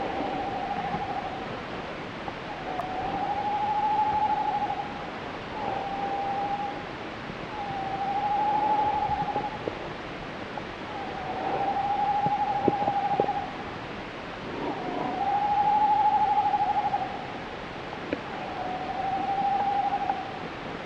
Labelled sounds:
Tawny Owl (Strix aluco)
- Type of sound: song
- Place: Byrums sandfält, Borgholm Municipality, Kalmar län, Sweden
- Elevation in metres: 10
- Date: 2015-06-27 01:30
- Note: Rarely heard trill. Recorded a warm and calm summer night. The recording is filtered: High pass 200 Hz Low pass 3000 Hz